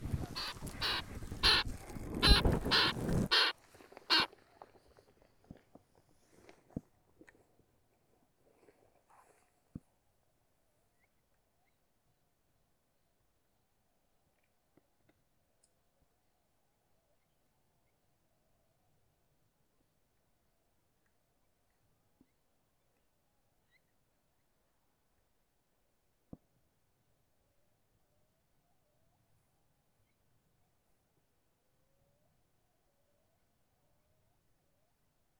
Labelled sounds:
Wilson's Storm Petrel (Oceanites oceanicus)
- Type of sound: song
- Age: adult
- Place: Mayes island, France
- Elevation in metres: 20
- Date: 2022-01-12 00:00